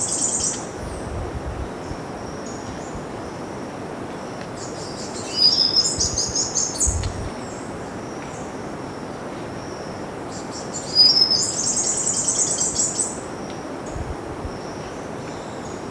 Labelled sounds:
Slate-colored Seedeater (Sporophila schistacea)
- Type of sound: song